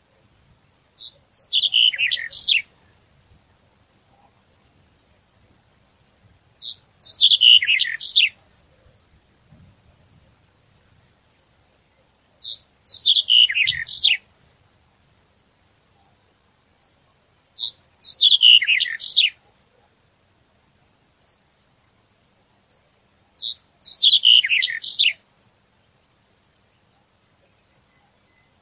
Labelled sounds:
Black-headed Bunting (Emberiza melanocephala)
- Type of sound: song